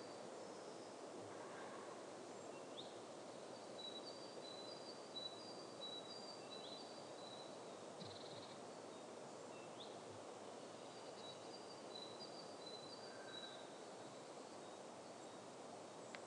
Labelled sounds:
White-backed Woodpecker (Dendrocopos leucotos)
- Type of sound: drumming